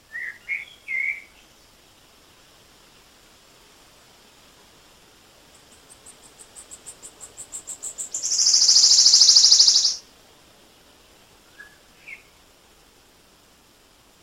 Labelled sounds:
Wood Warbler (Phylloscopus sibilatrix)